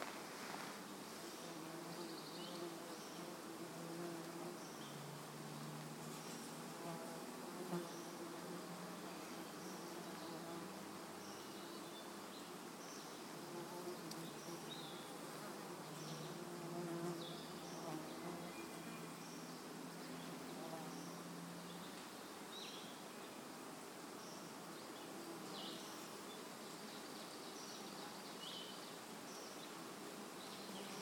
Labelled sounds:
Ovenbird (Seiurus aurocapilla)